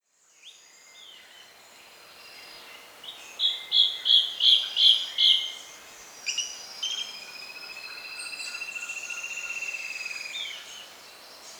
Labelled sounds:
Black-billed Scythebill (Campylorhamphus falcularius)
- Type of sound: song
- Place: Libertador General San Martín Department, Misiones, Misiones Province, Argentina
- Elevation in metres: 170
- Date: 2020-09-17 09:00
- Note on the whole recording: Desde el borde de selva a baja altura en takuaral de Merostachys sp